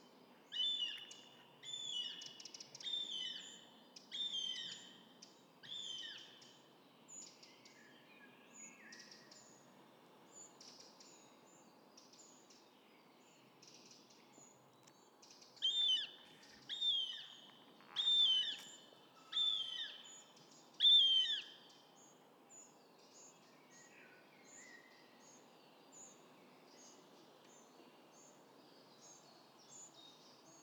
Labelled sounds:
Northern Goshawk (Accipiter gentilis)
- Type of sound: begging call
- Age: juvenile
- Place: Brumunddal, Langodden, Furnesfjorden, Norway
- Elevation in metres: 120
- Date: 2023-07-14 13:59